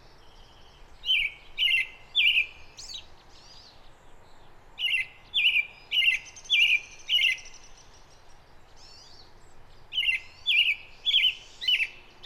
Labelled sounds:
American Robin (Turdus migratorius)
- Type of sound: song